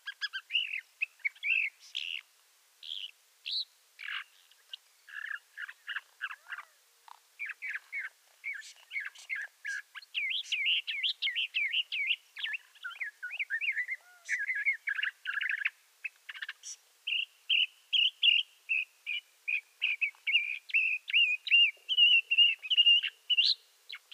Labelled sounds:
Northern Mockingbird (Mimus polyglottos)
- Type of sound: song